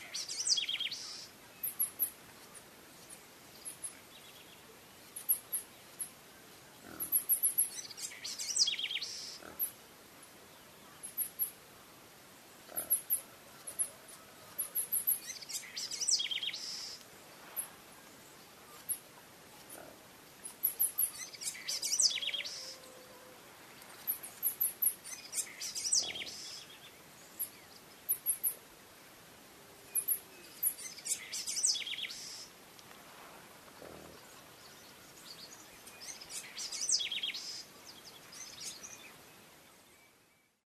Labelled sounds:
House Wren (Troglodytes aedon)
- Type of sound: song